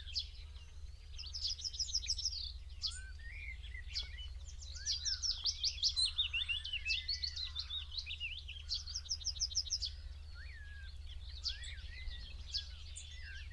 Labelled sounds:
Willow Warbler (Phylloscopus trochilus)